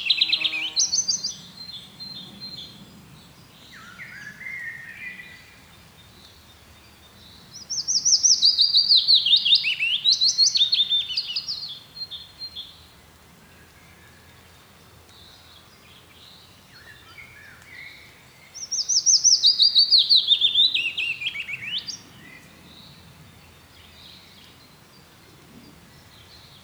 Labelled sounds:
Willow Warbler (Phylloscopus trochilus)
- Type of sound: song